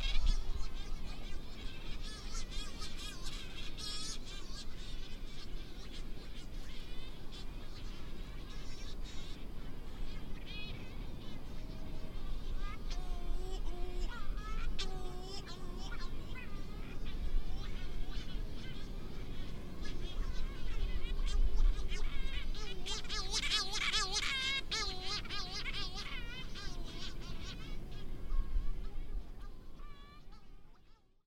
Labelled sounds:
Cory's Shearwater (Calonectris borealis)
- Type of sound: flight call